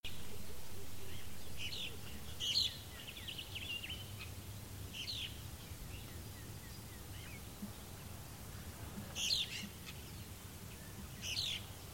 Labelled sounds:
Common Starling (Sturnus vulgaris)
- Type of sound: call
- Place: Grahamstown, Western District, Eastern Cape, South Africa
- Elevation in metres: 600
- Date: 2015-08-27 12:30
- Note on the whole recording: Flock of birds calling from a powerline in a suburb